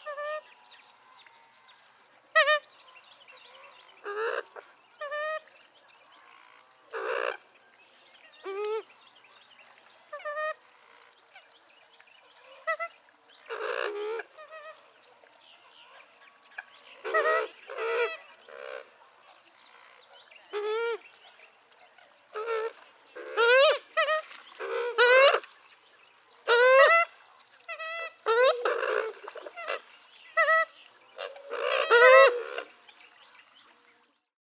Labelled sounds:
American Coot (Fulica americana)
- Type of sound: call